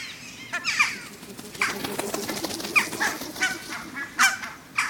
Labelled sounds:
Barnacle Goose (Branta leucopsis)
- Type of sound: call
- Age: adult
- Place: Nyköping--Krokodilkärret, Sweden
- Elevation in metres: 0
- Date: 2023-06-27
- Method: in the hand
- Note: paseo fluvial en un río cerca de su desembocadura en el Báltico. Las orillas tienen arbolado, praderitas y cañas ya pegadas a la zona acuática